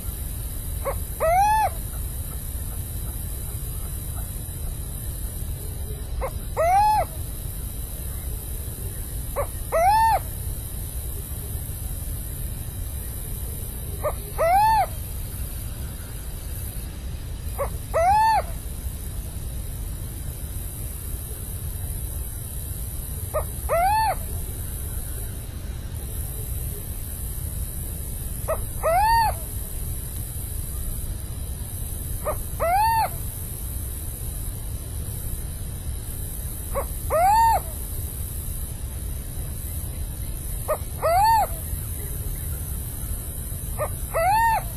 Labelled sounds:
Burrowing Owl (Athene cunicularia)
- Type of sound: song